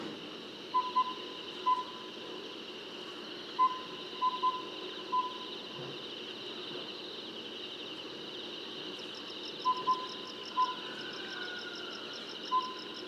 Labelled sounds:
Collared Owlet (Taenioptynx brodiei)
- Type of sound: song
- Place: Meishan, Taiwan
- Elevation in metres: 850
- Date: 2021-03-19 05:30
- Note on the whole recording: The sound of owl's call cracks at 1:04 and 1:11. Very cute sound